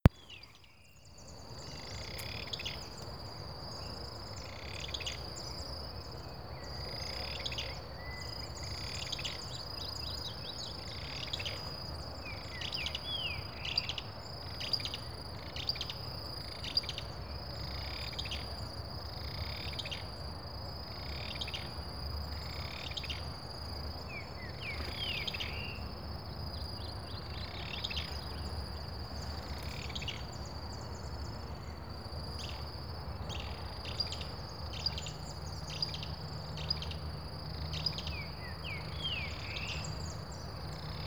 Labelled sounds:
Tawny-crowned Pygmy Tyrant (Euscarthmus meloryphus)
- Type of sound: song
- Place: Garupa, Capital, Misiones, Argentina
- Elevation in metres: 90
- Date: 2016-09-29 08:30
- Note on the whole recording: Individuo registrado en un sector de capuera aledaño a la casa de ejercicios espirituales San Ignacio de Loyola